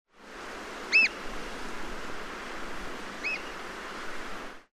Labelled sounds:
Pied Oystercatcher (Haematopus longirostris)
- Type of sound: call
- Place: The Neck Rookery, Bruny, Tasmania, Australia
- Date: 2023-10-30 17:00